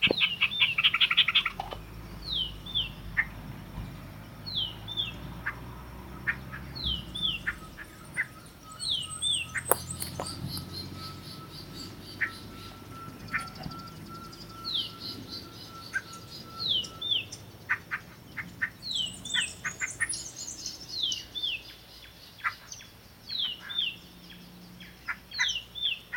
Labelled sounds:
Northern Brownbul (Phyllastrephus strepitans)
- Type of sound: call
- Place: Lake Baringo, Kenya
- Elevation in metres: 970
- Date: 2023-04-09 17:30